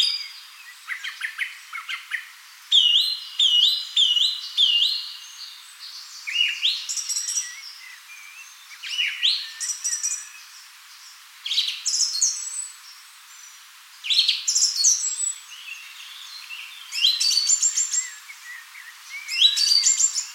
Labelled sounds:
Song Thrush (Turdus philomelos)